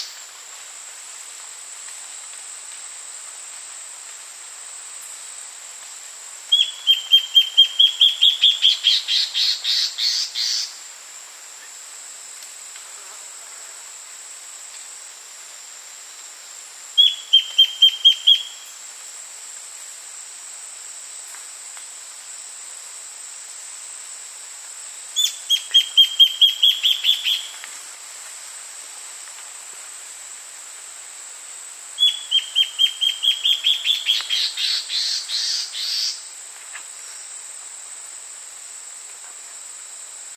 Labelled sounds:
Guianan Warbling Antbird (Hypocnemis cantator)
- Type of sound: song